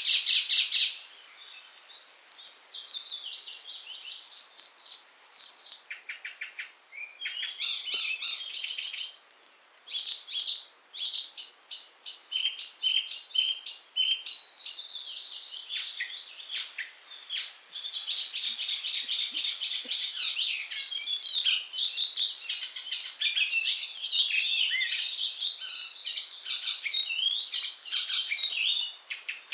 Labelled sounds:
Icterine Warbler (Hippolais icterina)